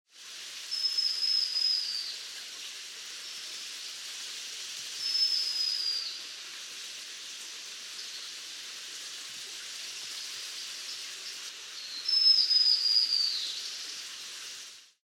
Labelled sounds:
Grey-throated Babbler (Stachyris nigriceps)